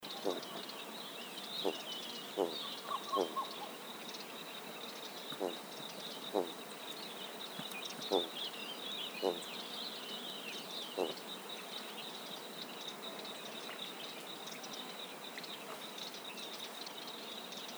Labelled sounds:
Madagascar Blue Pigeon (Alectroenas madagascariensis)
- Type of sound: call
- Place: Mananara Lodge, Anjozorobe, Madagascar
- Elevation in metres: 1300
- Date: 2010-11-23 09:35
- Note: Soft calls from a bird that had gorged itself in a fruiting tree and could hardly move